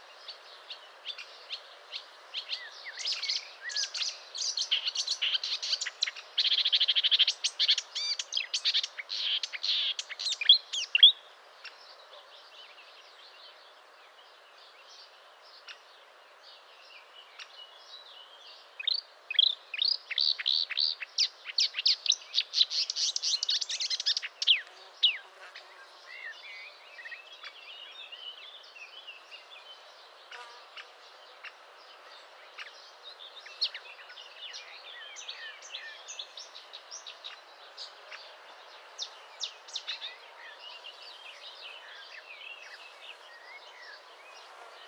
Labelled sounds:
Marsh Warbler (Acrocephalus palustris)
- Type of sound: song